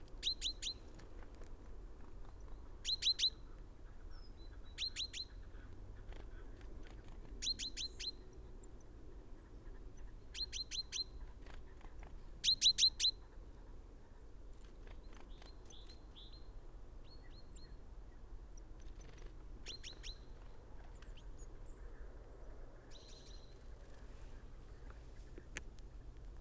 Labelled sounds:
Great Tit (Parus major)
- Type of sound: call
- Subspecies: newtoni
- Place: Ryedale District (near West Lutton), North Yorkshire, England, United Kingdom
- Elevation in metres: 100
- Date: 2019-01-18 08:41